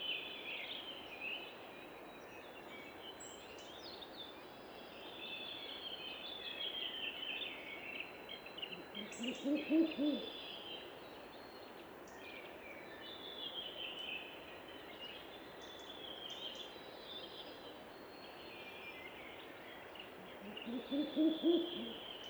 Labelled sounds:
Ural Owl (Strix uralensis)